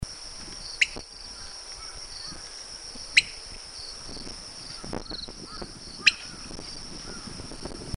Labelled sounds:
Okinawa Woodpecker (Dendrocopos noguchii)
- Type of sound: call
- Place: 国頭村, 国頭郡, 沖縄県, Japan
- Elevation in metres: 90
- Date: 2003-07-16 13:18